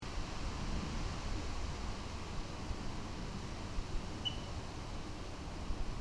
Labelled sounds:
Water Rail (Rallus aquaticus)
- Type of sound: flight call, nocturnal flight call
- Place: Herford, Erika-Friedhof (near Herford), Detmold, Nordrhein-Westfalen, Germany
- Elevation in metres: 110
- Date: 2022-05-28 02:00